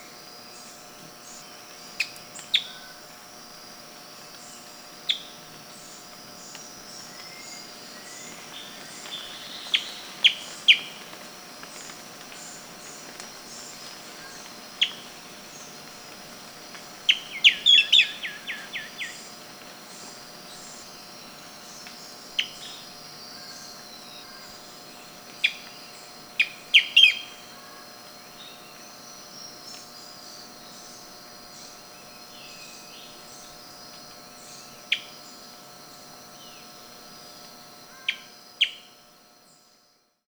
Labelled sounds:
Serra do Mar Tyrant-Manakin (Neopelma chrysolophum)
- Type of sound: canto